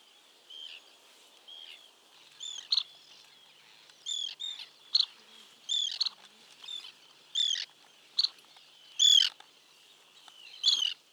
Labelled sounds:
Red-necked Phalarope (Phalaropus lobatus)